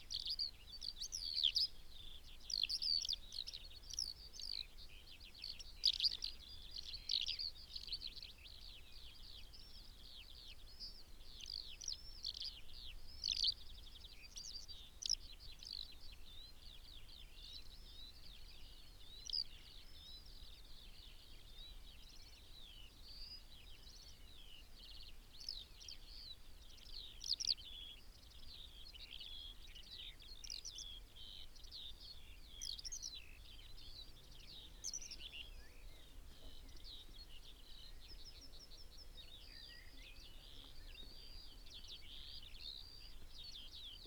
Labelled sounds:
Eurasian Skylark (Alauda arvensis)